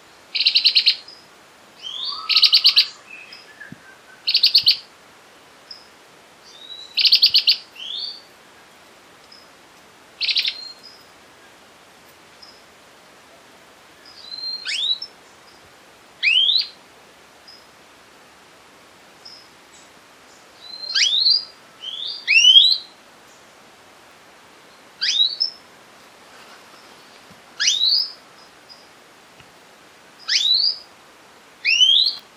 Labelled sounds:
Ochre-cheeked Spinetail (Synallaxis scutata)
- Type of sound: call, song
- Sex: female, male
- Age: adult
- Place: Goiânia, Goiás, Fazenda Lageado, Brazil
- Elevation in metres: 900
- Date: 2021-07-05 7:08